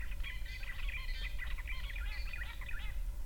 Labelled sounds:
Fork-tailed Drongo (Dicrurus adsimilis)
- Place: Lubombo Region, Swaziland
- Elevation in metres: 170
- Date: 2021-06-28 10:00
- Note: The recording was not modified except for clipping off background noise from the beginning and the end. This recording was taken in a woodland savanna and two birds were calling from a tree about 4m above ground. It appeared the birds were involved in an aggressive interaction, maybe territorial defense. This recording was taken during the non-breeding season